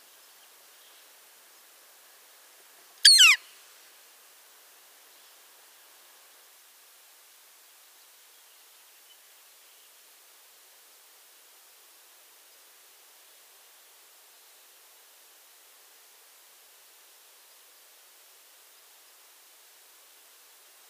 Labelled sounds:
Northern Flicker (Colaptes auratus)
- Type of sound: call